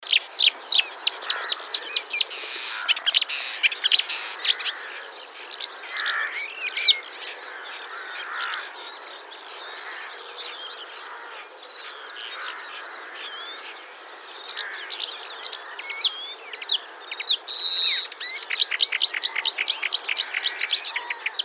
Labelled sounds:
Marsh Warbler (Acrocephalus palustris)
- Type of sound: song
- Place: Kelling Water Meadows, Norfolk, England, United Kingdom
- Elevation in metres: 0
- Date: 2021-06-13 04:34